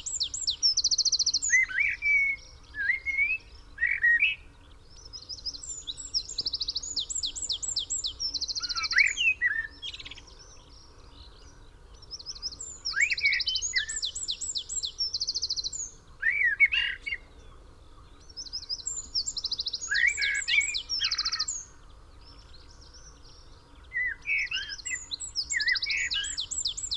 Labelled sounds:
Common Blackbird (Turdus merula)
- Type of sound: song